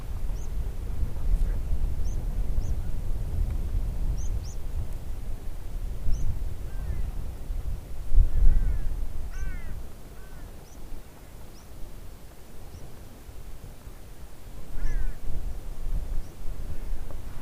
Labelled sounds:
Water Pipit (Anthus spinoletta)
- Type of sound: flight call
- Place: Gmina Koniecpol (near Okołowice), częstochowski, śląskie, Poland
- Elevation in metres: 220
- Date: 2020-02-15 12:30